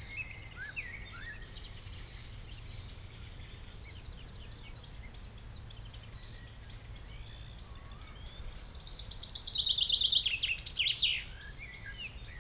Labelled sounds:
Willow Warbler (Phylloscopus trochilus)